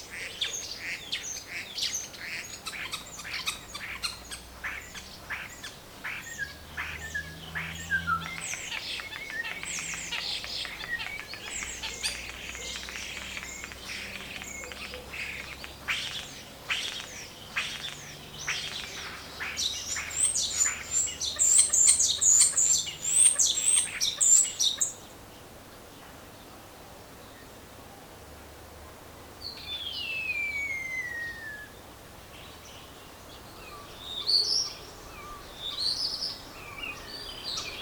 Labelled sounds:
Common Starling (Sturnus vulgaris)
- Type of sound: call